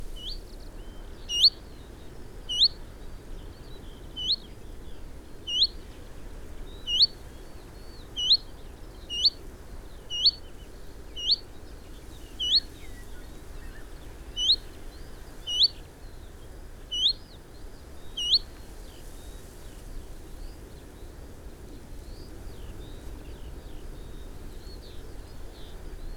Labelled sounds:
Willow Warbler (Phylloscopus trochilus)
- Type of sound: call
- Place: Ryedale District (near Helperthorpe), North Yorkshire, England, United Kingdom
- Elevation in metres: 80
- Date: 2011-05-14 07:43